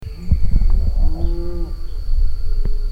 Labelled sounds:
Fasciated Tiger Heron (Tigrisoma fasciatum)
- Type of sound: song
- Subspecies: fasciatum
- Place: Colonia Dalmacia (Riacho Monte Lindo), Argentina
- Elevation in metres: 60
- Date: 2014-09-07 06:00
- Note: Lopez-Lanus y Zalazar (en prensa) Hornero 30(1)